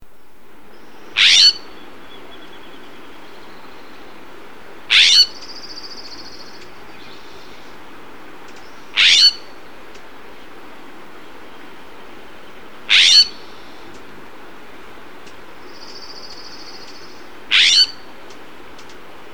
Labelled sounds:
California Scrub Jay (Aphelocoma californica)
- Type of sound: call
- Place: Coon Creek Trail, Montana de Oro State Park, California, United States
- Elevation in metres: 40
- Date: 1999-03-29